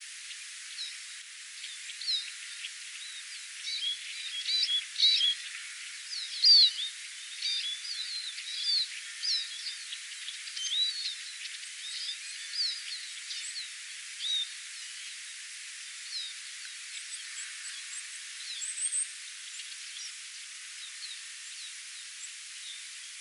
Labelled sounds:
Eurasian Siskin (Spinus spinus)
- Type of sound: call
- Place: Augsburg, Siebentischwald, east Siebenbrunner Quellflur, Germany
- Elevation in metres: 500
- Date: 2014-11-01
- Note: in mixed forest - in a little open area